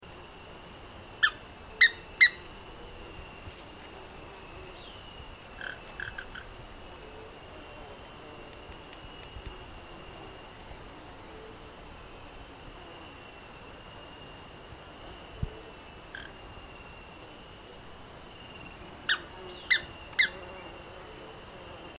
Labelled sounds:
Black-throated Tody-Tyrant (Hemitriccus granadensis)
- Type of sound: call
- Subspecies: lehmanni
- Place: San Lorenzo ridge, Colombia
- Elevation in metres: 2500